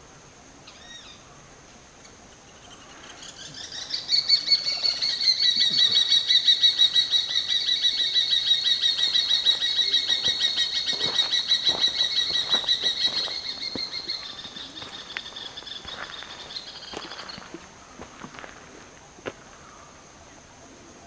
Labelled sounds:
Heart-spotted Woodpecker (Hemicircus canente)